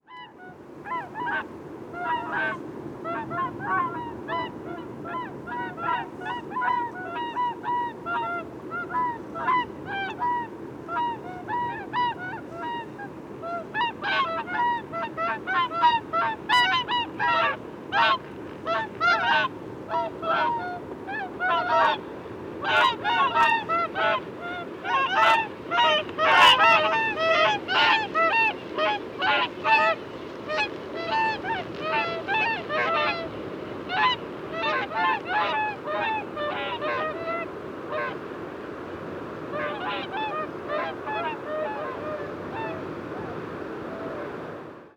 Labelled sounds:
Whooper Swan (Cygnus cygnus)
- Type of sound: flight call
- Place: Pape, Rucavas pagasts, Latvia
- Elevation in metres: 0
- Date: 2005-10-27 21:16
- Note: A flock is migrating in the dark, briefly visible in the beam of a searchlight